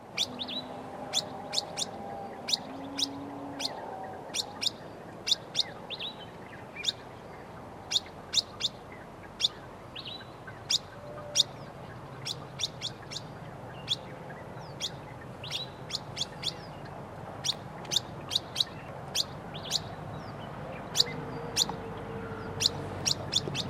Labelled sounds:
Dark-backed Weaver (Ploceus bicolor)
- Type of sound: call
- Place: Port Alfred, Western District, Eastern Cape, South Africa
- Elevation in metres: 220
- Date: 2017-05-31 07:30
- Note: Birds seen calling this single call from a small tree